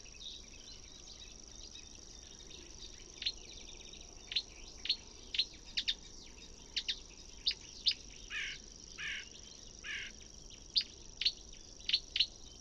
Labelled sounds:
Marsh Warbler (Acrocephalus palustris)